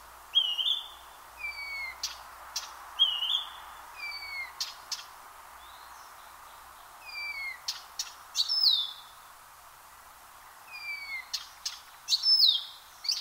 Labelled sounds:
Blyth's Reed Warbler (Acrocephalus dumetorum)